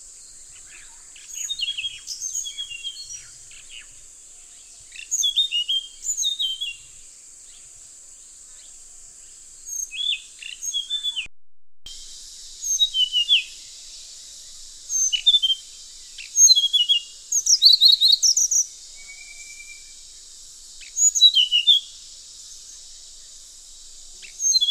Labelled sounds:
Blue-throated Blue Flycatcher (Cyornis rubeculoides)
- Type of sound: song